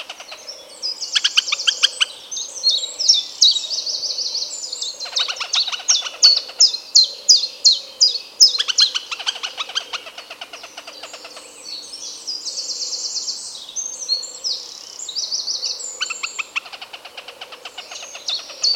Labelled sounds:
Hen Harrier (Circus cyaneus)
- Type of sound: alarm call